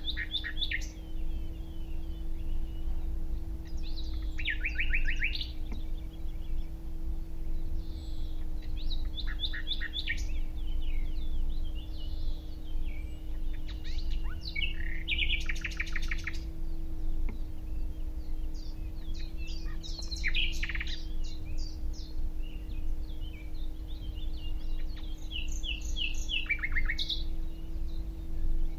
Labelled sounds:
Common Nightingale (Luscinia megarhynchos)
- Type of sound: song